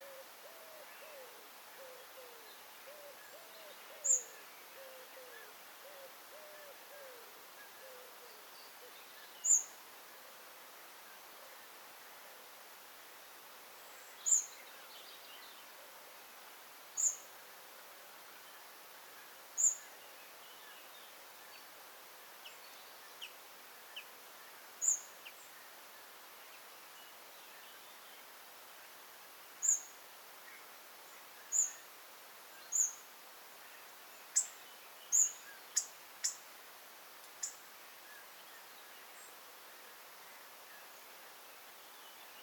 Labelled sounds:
Hawfinch (Coccothraustes coccothraustes)
- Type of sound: call
- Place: Córdoba, Córdoba, Andalucía, Spain
- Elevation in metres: 130
- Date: 2019-05-30